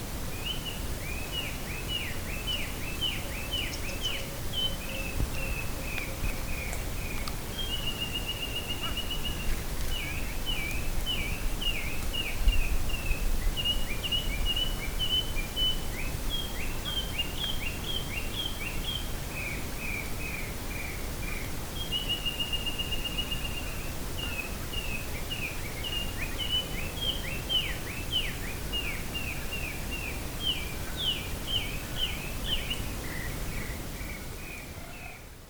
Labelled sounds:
Bearded Scrub Robin (Cercotrichas quadrivirgata)
- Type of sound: song